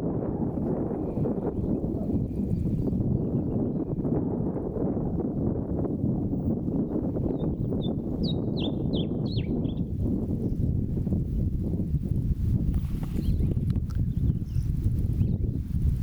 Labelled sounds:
Cape Bunting (Emberiza capensis)